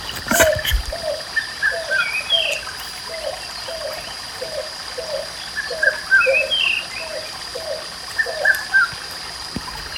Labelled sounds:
Narina Trogon (Apaloderma narina)
- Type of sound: call
- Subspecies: narina
- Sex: male
- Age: adult
- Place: Wilge River Valley, Gauteng, South Africa
- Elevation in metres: 1300
- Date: 2020-12-06 06:15
- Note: An out of range bird, in suitable habitat near Wilge River